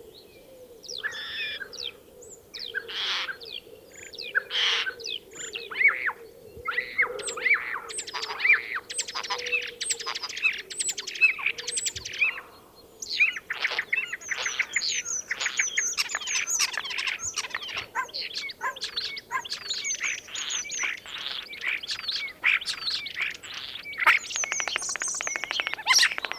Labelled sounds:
Common Starling (Sturnus vulgaris)
- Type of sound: song